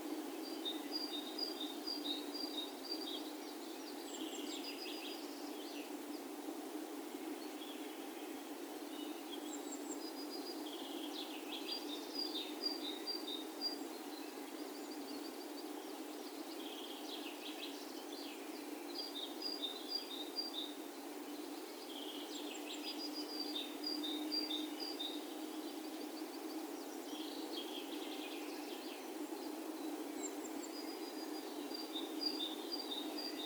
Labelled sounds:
European Robin (Erithacus rubecula)
- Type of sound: song